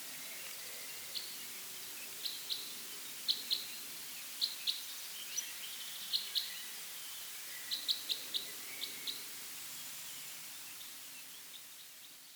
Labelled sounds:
Red Crossbill (Loxia curvirostra)